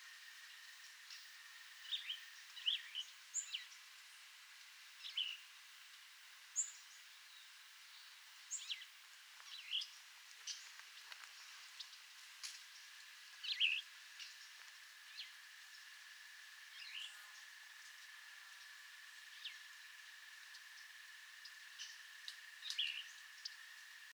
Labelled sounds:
Plumbeous Vireo (Vireo plumbeus)
- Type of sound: song